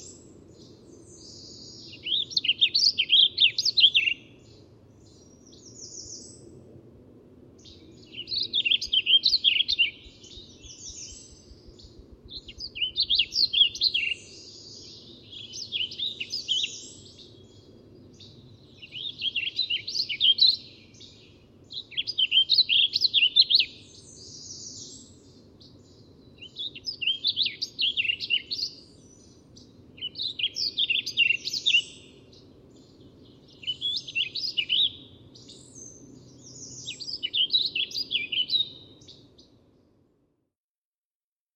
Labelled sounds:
Warbling Vireo (Vireo gilvus)
- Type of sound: song